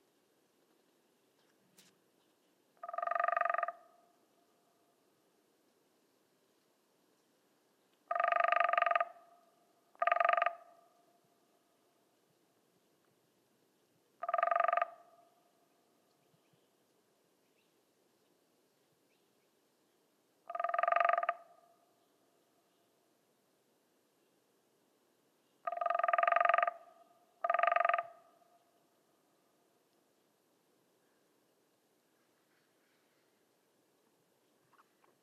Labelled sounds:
Arizona Woodpecker (Leuconotopicus arizonae)
- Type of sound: drumming